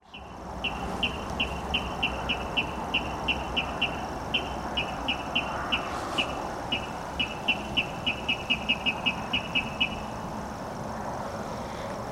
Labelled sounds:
Water Rail (Rallus aquaticus)
- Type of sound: song
- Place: Pijnacker, Pijnacker-Nootdorp, Zuid-Holland, Netherlands
- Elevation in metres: -10
- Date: 2016-07-14 04:00